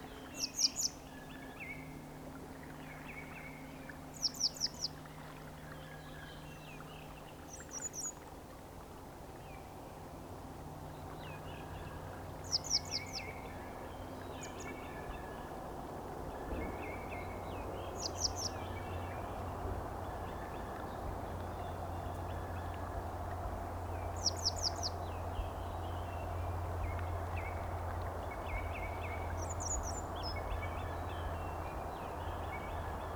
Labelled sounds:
Grey Wagtail (Motacilla cinerea)